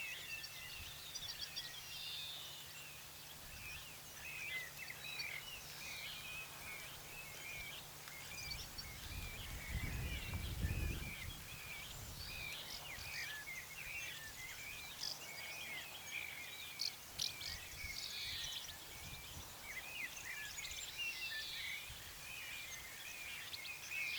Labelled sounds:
Little Ringed Plover (Charadrius dubius)
- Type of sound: display flight